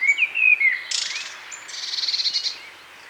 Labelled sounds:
Moltoni's Warbler (Curruca subalpina)
- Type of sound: call
- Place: Rogliano, Haute-Corse, Corse, France
- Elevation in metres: 0
- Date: 2019-04-13 07:00